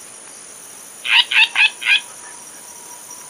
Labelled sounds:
Pale-bellied Tyrant-Manakin (Neopelma pallescens)
- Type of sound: song
- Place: Estreito, Maranhão Fazenda Posse, Brazil
- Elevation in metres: 300
- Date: 2019-07-16 17:59